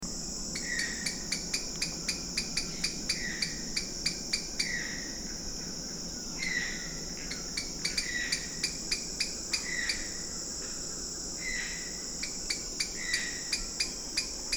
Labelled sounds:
White-eyed Tody-Tyrant (Hemitriccus zosterops)
- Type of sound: call
- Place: Saracá Taquera National Forest, State of Pará, Brazil
- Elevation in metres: 170
- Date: 2020-10-18 08:00